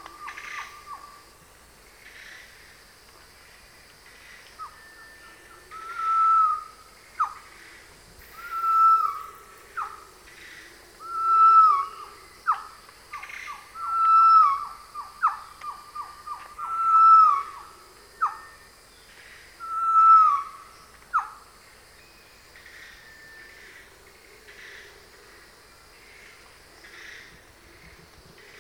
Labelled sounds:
Pavonine Quetzal (Pharomachrus pavoninus)
- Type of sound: song